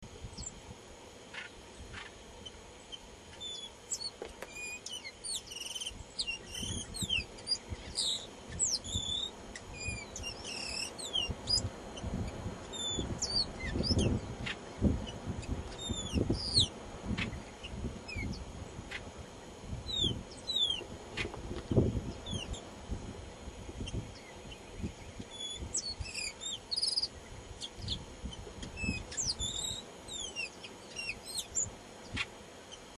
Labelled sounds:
Greyish Baywing (Agelaioides badius)
- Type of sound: call, song
- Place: Campanero, near Minas, Lavalleja, Uruguay
- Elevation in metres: 00
- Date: 2006-10-21 11:00